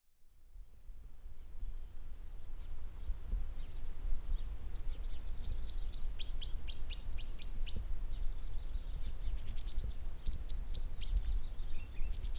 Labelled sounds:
Purple Sunbird (Cinnyris asiaticus)
- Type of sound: call, song
- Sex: male
- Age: adult
- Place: Wadi near Masafi, Ras al Khaimah, United Arab Emirates
- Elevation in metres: 550
- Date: 2022-11-13 07:00
- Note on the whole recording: Song of male in low acacia tree in wadi. Also calls of Lesser Whitethroat in background